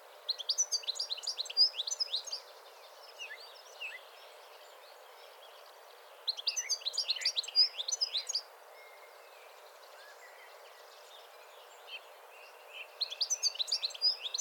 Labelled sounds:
European Goldfinch (Carduelis carduelis)
- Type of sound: song